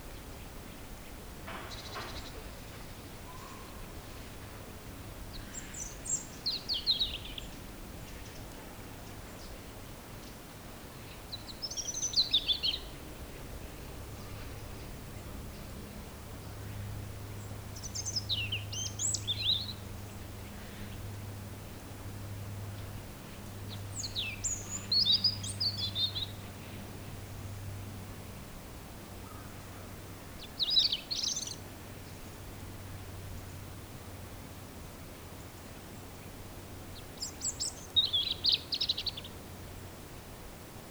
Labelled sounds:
European Robin (Erithacus rubecula)
- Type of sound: song